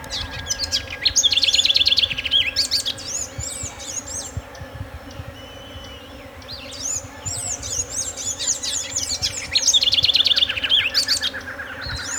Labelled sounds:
House Wren (Troglodytes aedon)
- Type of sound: song
- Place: Mana Dulce, Cundinamarca, Colombia
- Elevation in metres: 380
- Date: 2020-03-05 07:00